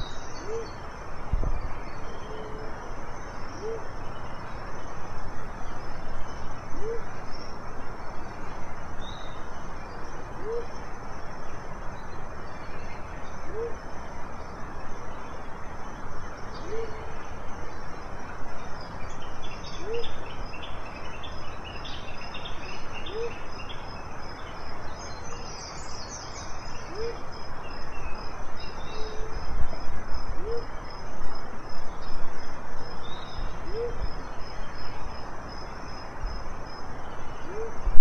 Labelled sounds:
Whooping Motmot (Momotus subrufescens)
- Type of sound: song